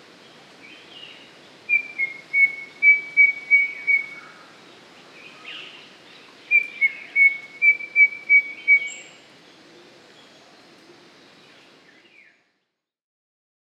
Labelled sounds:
Grey-headed Robin (Heteromyias cinereifrons)
- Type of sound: song